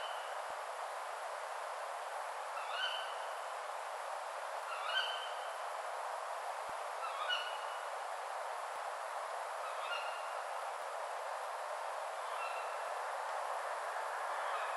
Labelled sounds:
Tawny Owl (Strix aluco)
- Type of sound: call